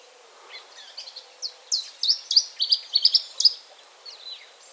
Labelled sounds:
Iberian Chiffchaff (Phylloscopus ibericus)
- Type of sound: song
- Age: adult
- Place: Ervedal, Avis, Portalegre, Portugal
- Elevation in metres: 200
- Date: 2024-01-31 10:00